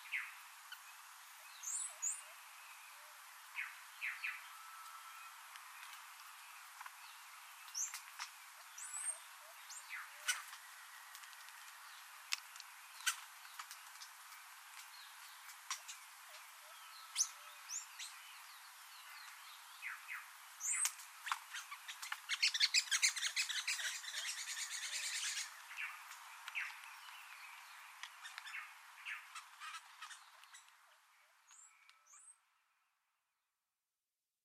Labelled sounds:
Golden-chevroned Tanager (Thraupis ornata)
- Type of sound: call
- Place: Reserva Ecológica de Guapi Açu (REGUA), RJ, Brazil
- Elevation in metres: 30
- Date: 2015-10-24 11:00
- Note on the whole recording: calls of a of group of 6 birds